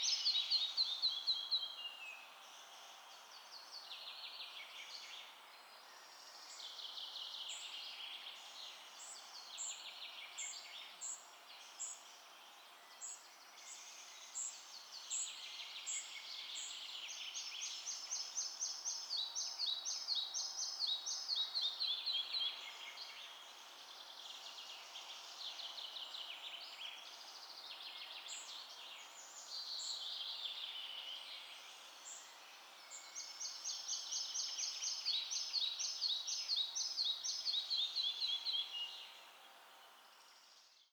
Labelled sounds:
Red-breasted Flycatcher (Ficedula parva)
- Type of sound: song